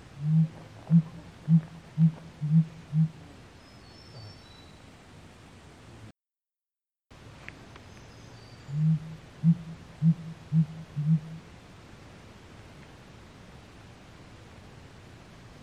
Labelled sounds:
Sooty Grouse (Dendragapus fuliginosus)
- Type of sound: song